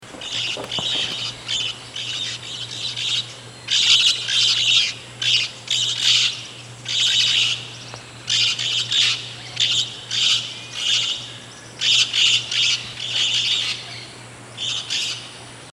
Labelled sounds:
White-crowned Parrot (Pionus senilis)
- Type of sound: flight call
- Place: Los Chiles, Provincia de Alajuela, Costa Rica
- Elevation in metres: 50
- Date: 2019-07-18 07:00